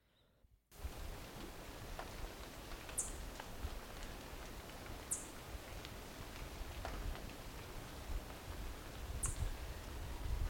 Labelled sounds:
Buff-tailed Coronet (Boissonneaua flavescens)
- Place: Reserva Hidrográfica, Forestal, y Parque Ecológico Río Blanco, El Desquite - La Navarra, Manizales, Caldas, Colombia
- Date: 2002-07-18